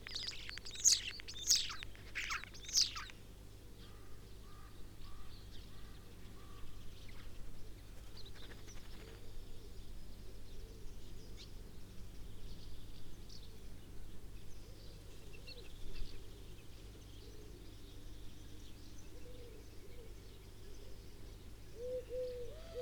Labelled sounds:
Common Starling (Sturnus vulgaris)
- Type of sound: call